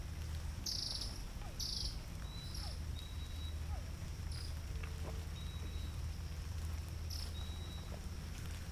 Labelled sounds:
Common Tody-Flycatcher (Todirostrum cinereum)
- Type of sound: song
- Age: adult
- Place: Embrapa Arroz-Feijão, Goianira, Goiás, Brazil
- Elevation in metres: 750
- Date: 2022-12-30 9:25
- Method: in the hand